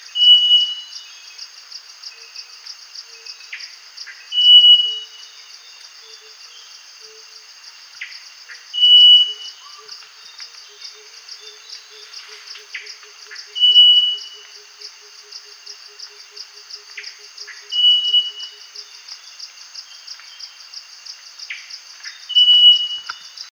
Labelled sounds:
Blackcap Illadopsis (Illadopsis cleaveri)
- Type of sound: song